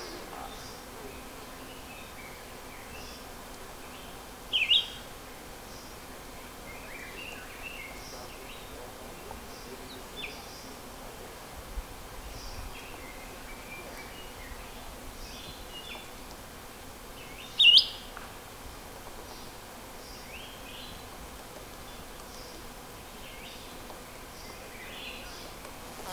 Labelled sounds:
Akiapolaau (Hemignathus wilsoni)